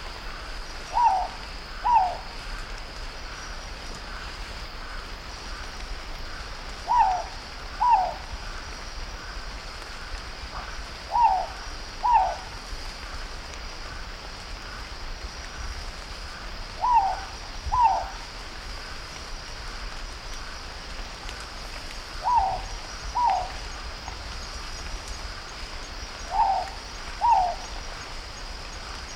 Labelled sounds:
Papuan Boobook (Ninox theomacha)
- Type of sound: song